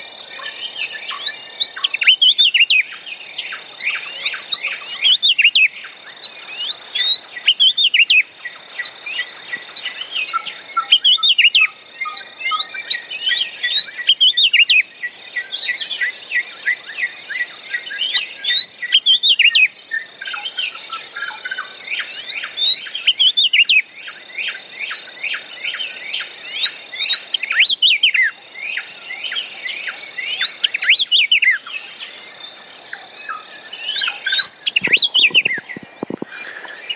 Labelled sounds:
Russet-capped Tesia (Tesia everetti)
- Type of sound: song